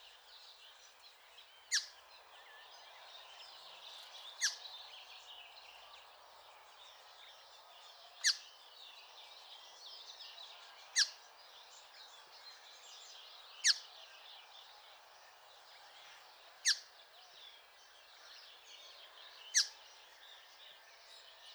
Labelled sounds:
Bronzed Cowbird (Molothrus aeneus)
- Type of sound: call